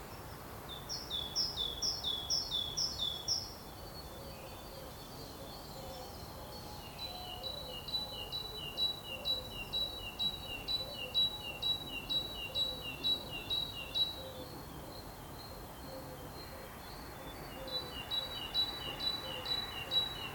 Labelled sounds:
Great Tit (Parus major)
- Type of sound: song
- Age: adult
- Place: Choisy-le-Roi, Val-de-Marne, Île-de-France, France
- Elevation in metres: 40
- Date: 2021-03-26 07:30
- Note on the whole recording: No filter used. Birds singing from the top of a tree in an urban habitat